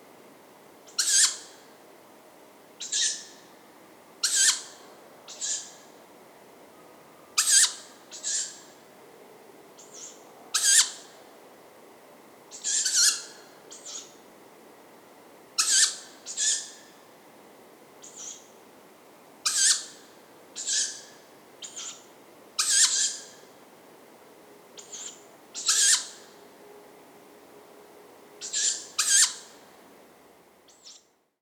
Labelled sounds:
Tawny Owl (Strix aluco)
- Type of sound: begging call